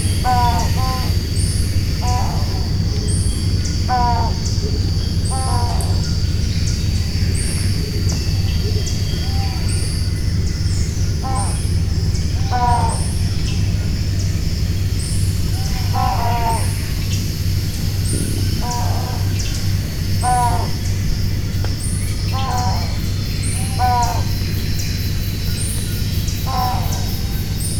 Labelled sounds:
Broad-billed Motmot (Electron platyrhynchum)
- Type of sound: song